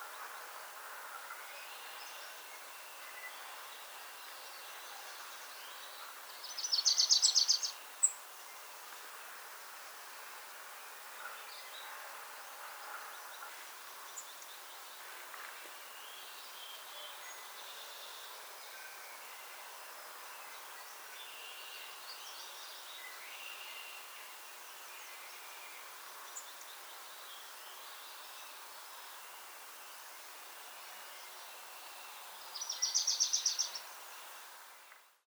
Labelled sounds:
Wilson's Warbler (Cardellina pusilla)
- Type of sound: song